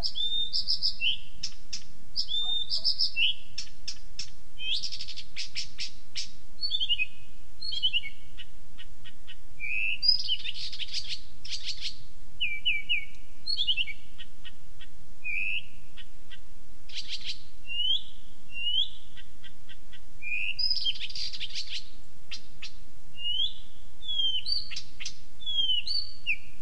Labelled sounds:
Blyth's Reed Warbler (Acrocephalus dumetorum)
- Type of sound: song